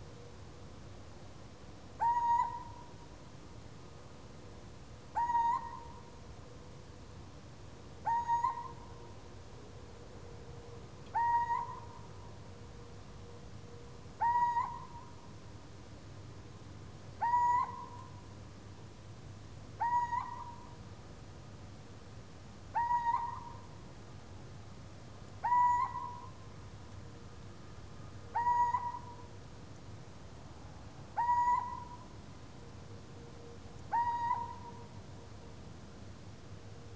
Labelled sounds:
Little Owl (Athene noctua)
- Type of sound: song